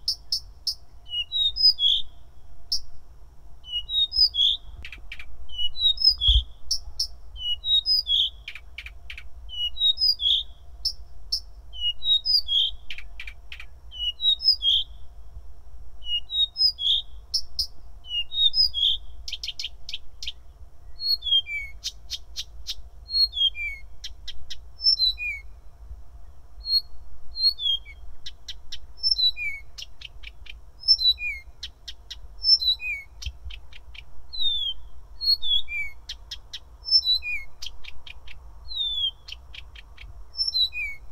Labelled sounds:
Blyth's Reed Warbler (Acrocephalus dumetorum)